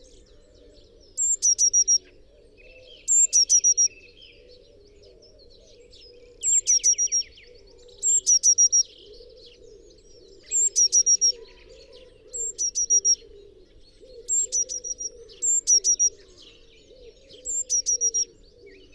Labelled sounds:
Eurasian Blue Tit (Cyanistes caeruleus)